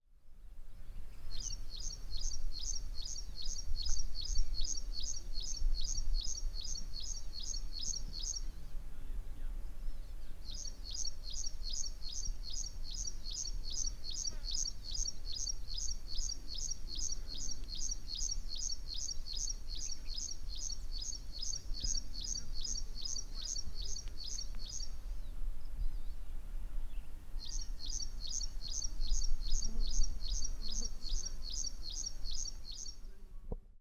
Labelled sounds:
Graceful Prinia (Prinia gracilis)
- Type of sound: song
- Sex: male
- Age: adult, uncertain
- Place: Marabah Dam area, Saudi Arabia
- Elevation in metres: 360
- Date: 2022-08-19 08:30
- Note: Song from male perched on top of acacia in fairly dense clump of trees on wadi floor